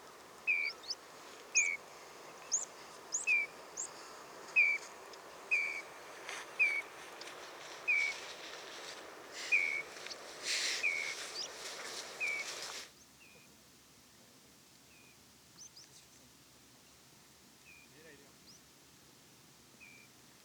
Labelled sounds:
Eurasian Dotterel (Charadrius morinellus)
- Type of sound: flight call
- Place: Île-de-Sein, Finistère, Bretagne, France
- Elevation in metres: 0
- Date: 2020-09-01 08:00